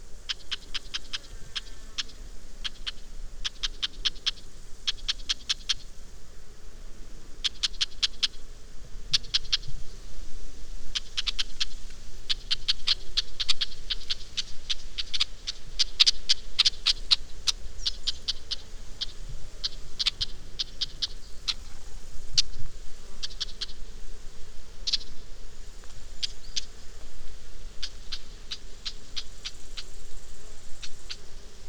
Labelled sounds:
Red-backed Shrike (Lanius collurio)
- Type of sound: alarm call
- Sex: male
- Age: adult
- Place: Fay-en-Montagne, Jura, Bourgogne-Franche-Comté, France
- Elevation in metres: 550
- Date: 2020-07-24 10:30
- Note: Mâle, maybe calls of femelle or young (seen)